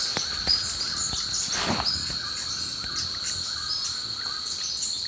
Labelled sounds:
Gorgeted Wood Quail (Odontophorus strophium)
- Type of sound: song
- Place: San Vicente de Chucurí, Santander, Colombia
- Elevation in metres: 1600
- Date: 2016-10-23 16:06